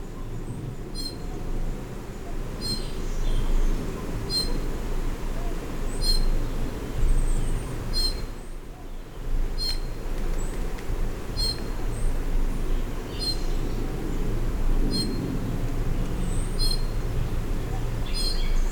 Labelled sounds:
Brown-backed Solitaire (Myadestes occidentalis)